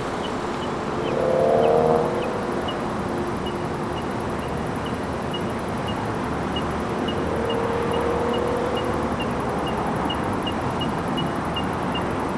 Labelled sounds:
Northern Mockingbird (Mimus polyglottos)
- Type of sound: song